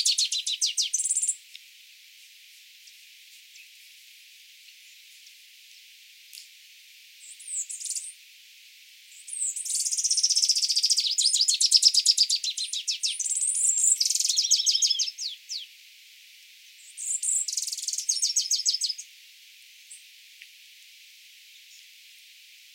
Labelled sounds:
Yellow-headed Brushfinch (Atlapetes flaviceps)
- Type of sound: song